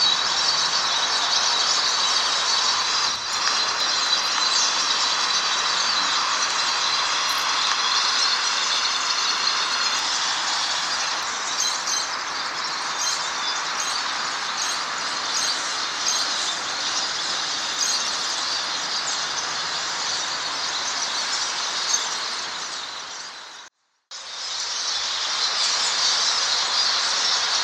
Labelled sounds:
Eurasian Siskin (Spinus spinus)
- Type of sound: call